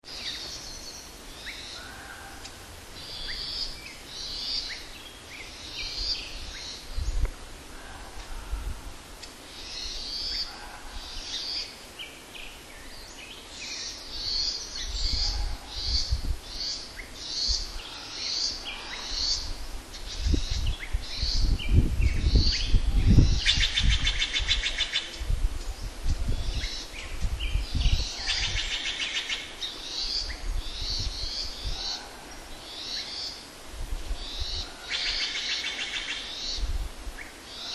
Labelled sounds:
Warbling Vireo (Vireo gilvus)
- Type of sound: call, song
- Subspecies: swainsoni
- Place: Cowichan Lake, British Columbia, Canada
- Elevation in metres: 160
- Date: 2012-06-08 09:00